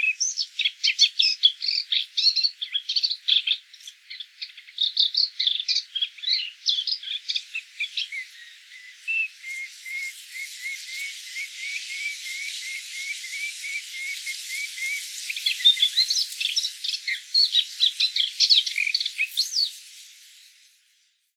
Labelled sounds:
Moustached Warbler (Acrocephalus melanopogon)
- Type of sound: song